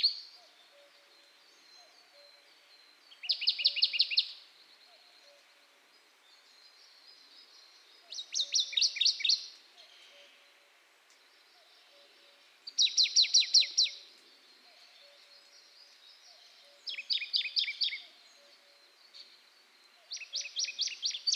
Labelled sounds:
Dusky Warbler (Phylloscopus fuscatus)
- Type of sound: song